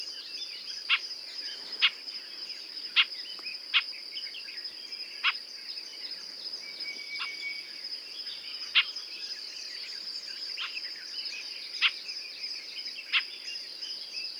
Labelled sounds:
Siberian Rubythroat (Calliope calliope)
- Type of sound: call
- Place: Sha Lo Tung, Tai Po, New Territories, Hong Kong, China
- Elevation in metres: 170
- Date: 2011-03-01 08:00
- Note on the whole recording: Shrub/grassland. Noise reduction, 12db HP filter at 500Hz